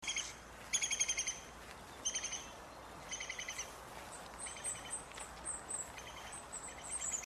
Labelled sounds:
Iberian Green Woodpecker (Picus sharpei)
- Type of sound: flight call
- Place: Praia Fluvial de Adaufe, Braga, Portugal
- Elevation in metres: 30
- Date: 2019-03-12 17:37